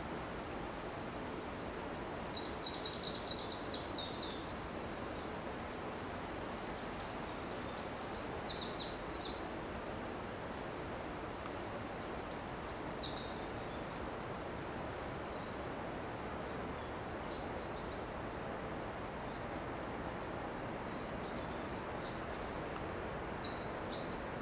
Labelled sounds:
Greenish Warbler (Phylloscopus trochiloides)
- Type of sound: song